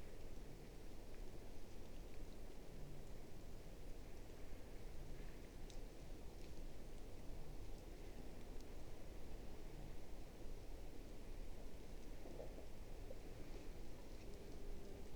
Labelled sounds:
European Nightjar (Caprimulgus europaeus)